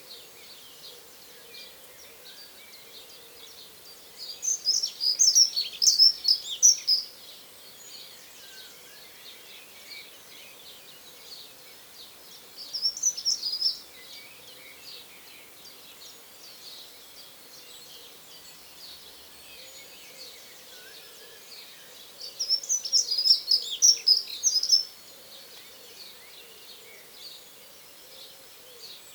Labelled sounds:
Dunnock (Prunella modularis)
- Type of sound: song